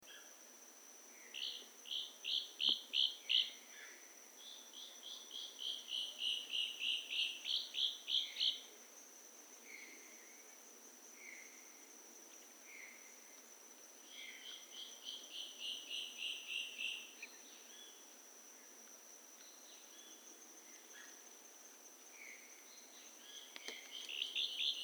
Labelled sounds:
Black-billed Scythebill (Campylorhamphus falcularius)
- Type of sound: song
- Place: Rebio Tinguá, Nova Iguaçu, RJ, Brazil
- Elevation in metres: 150
- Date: 2018-06-06 17:00
- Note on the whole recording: There was two birds vocalizing on understory. Spontaneous song